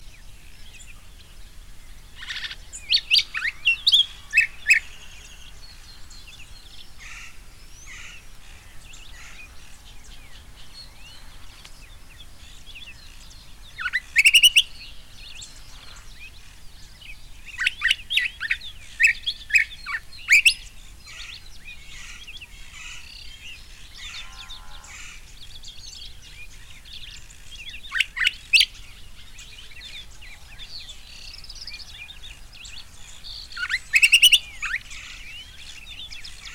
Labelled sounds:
Northern Mockingbird (Mimus polyglottos)
- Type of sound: song
- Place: La Noria Road, Sinaloa, Mexico
- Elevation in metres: 0
- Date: 2002-04-05 07:30
- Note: ID certainty 70%. (Archiv. tape 146 side B track 37 seq. A)